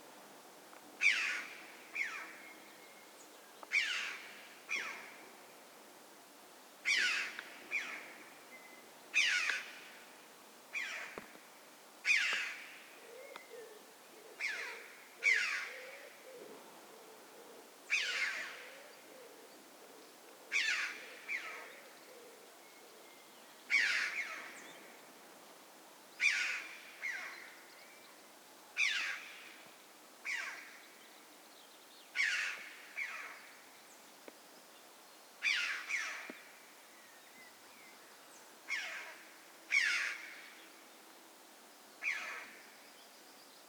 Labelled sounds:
Red-billed Chough (Pyrrhocorax pyrrhocorax)
- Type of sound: flight call